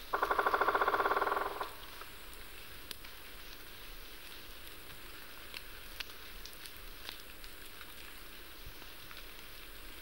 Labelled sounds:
White-backed Woodpecker (Dendrocopos leucotos)
- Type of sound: drumming